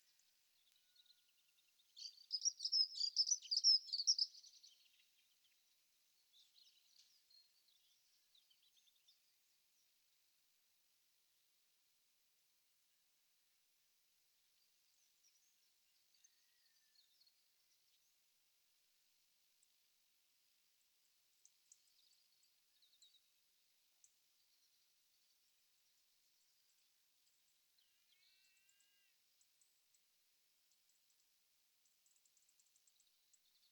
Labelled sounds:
Dunnock (Prunella modularis)
- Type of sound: song
- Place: Lonce angle de rue, point exact (near Montoir-de-Bretagne), Loire-Atlantique, Pays de la Loire, France
- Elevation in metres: 0
- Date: 2024-01-07 08:30